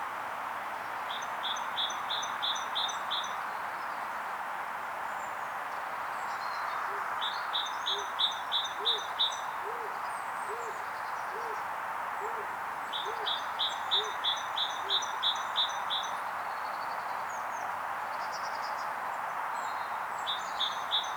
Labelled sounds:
Stock Dove (Columba oenas)
- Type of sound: song